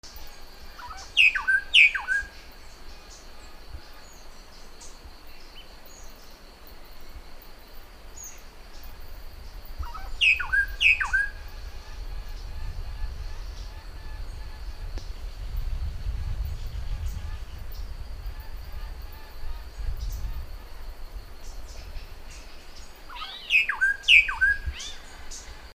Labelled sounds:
Golden-winged Cacique (Cacicus chrysopterus)
- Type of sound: song
- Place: São José dos Campos-São Paulo, Brazil
- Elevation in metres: 1500
- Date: 2011-06-24 09:00